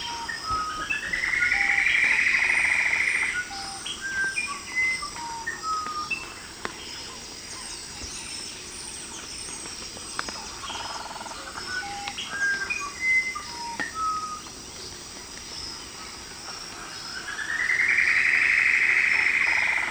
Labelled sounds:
Musician Wren (Cyphorhinus arada)
- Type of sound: song